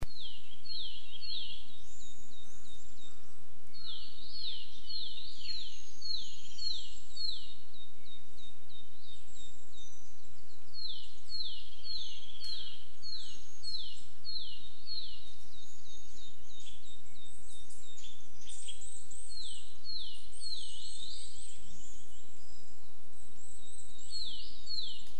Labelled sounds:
Green-backed Tit (Parus monticolus)
- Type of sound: song
- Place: Wufeng Township, Hsinchu County, Taiwan
- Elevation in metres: 2100
- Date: 2021-04-06 05:46